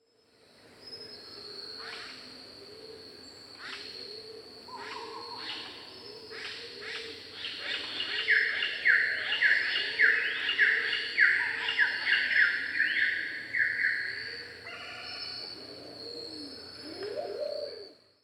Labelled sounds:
Pied Cuckooshrike (Coracina bicolor)
- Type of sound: song
- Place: Sulawesi: Tangkoko lowlands, Indonesia
- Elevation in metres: 30
- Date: 2018-05-04 10:30